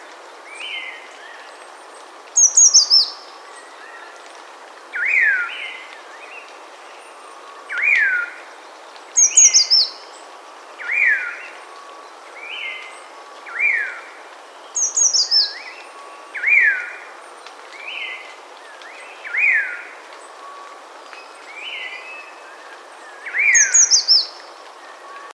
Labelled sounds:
Ashy-throated Warbler (Phylloscopus maculipennis)
- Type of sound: song